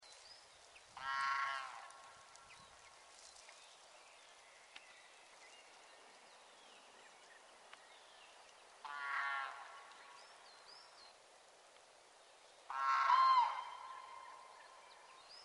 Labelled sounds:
Common Crane (Grus grus)
- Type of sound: call
- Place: Poland Knyszyn Forest, Poland
- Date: 2011-04-01 8:00